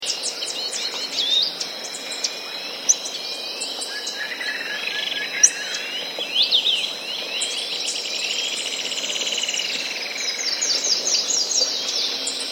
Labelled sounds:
Bluish-slate Antshrike (Thamnomanes schistogynus)
- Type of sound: A single song
- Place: Serranía Pilón, Pilón Lajas Biosphere Reserve, Beni, Bolivia
- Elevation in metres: 350
- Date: 1997-04-09 7:22
- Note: Not seen. At 785 m